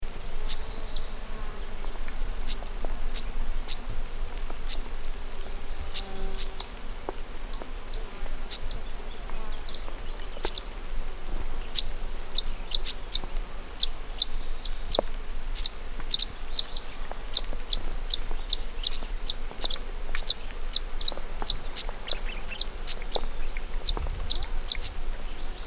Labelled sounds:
Siberian Stonechat (Saxicola maurus)
- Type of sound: call
- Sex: male
- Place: nr Wanmu Dujuanyan, east of Lijiang, Yunnan, China
- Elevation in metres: 2700
- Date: 2012-06-10 12:30